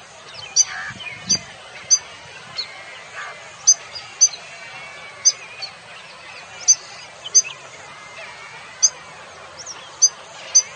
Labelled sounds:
Broad-tailed Grassbird (Schoenicola platyurus)